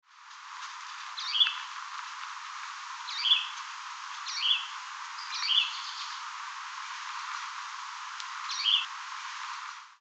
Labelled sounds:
Hutton's Vireo (Vireo huttoni)
- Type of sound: song
- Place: Cerro El Pinal, Mexico
- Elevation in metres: 2900
- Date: 2016-03-02 14:00